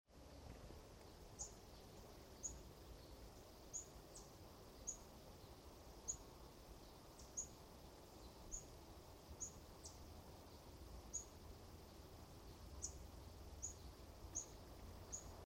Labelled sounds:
Ashy-throated Warbler (Phylloscopus maculipennis)
- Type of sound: call
- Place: DarapNambuRd, West Sikkim, Sikkim, India
- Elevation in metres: 1600
- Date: 2016-01-05 08:00